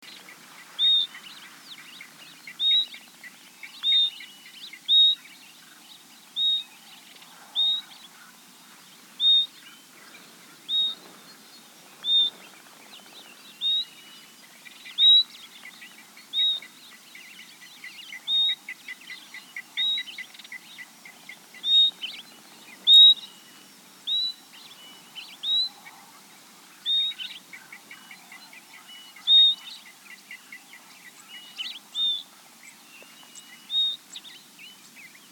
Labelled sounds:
Ant-eating Chat (Myrmecocichla formicivora)
- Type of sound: call
- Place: Benfontijn Gamereserve, Lejweleputswa, Free State, South Africa
- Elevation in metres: 1200
- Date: 2013-01-18